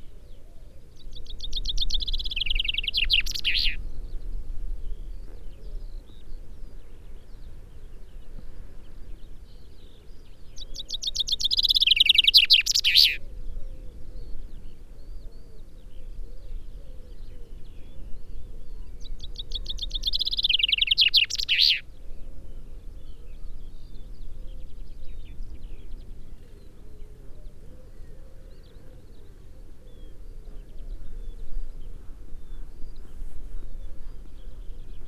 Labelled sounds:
Common Chaffinch (Fringilla coelebs)